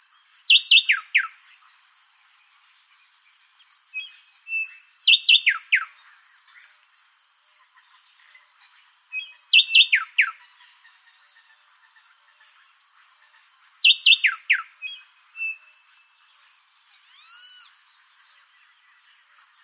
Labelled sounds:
Long-billed Wren (Cantorchilus longirostris)
- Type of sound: call
- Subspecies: longirostris
- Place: Reserva Ecológica de Guapi Açu (REGUA), RJ, Brazil
- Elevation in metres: 30
- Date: 2015-08-19 08:30